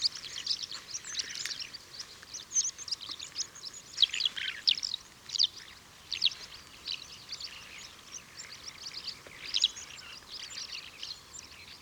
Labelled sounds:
Calandra Lark (Melanocorypha calandra)
- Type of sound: flight call